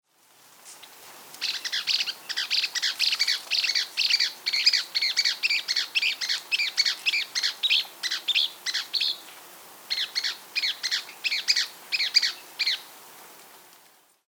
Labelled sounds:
Rufous-breasted Chat-Tyrant (Ochthoeca rufipectoralis)
- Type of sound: call
- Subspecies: obfuscata
- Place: Esmeraldas: Cayapachupa, Cordillera de Toisán, Cotacachi-Cayapas Ecological Reserve, Ecuador
- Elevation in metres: 3200